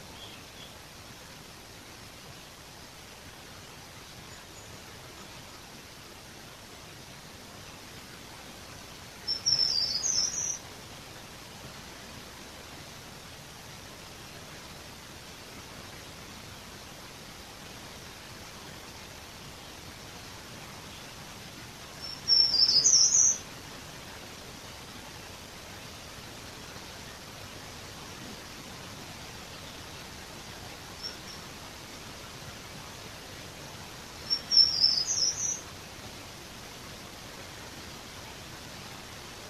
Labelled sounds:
Short-toed Treecreeper (Certhia brachydactyla)
- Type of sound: song